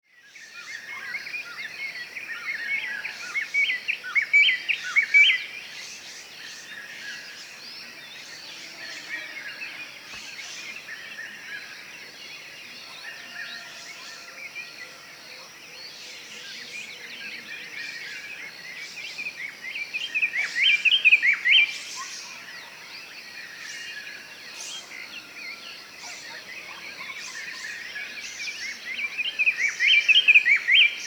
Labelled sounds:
White-browed Robin-Chat (Cossypha heuglini)
- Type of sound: song
- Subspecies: heuglini
- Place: Maasai Education Centre, Narok County, Kenya
- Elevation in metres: 1900
- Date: 2017-03-25 06:40